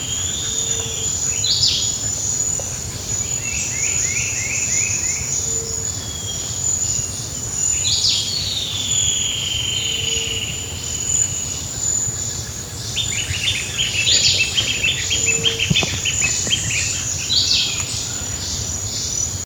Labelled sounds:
Lesser Greenlet (Pachysylvia decurtata)
- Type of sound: song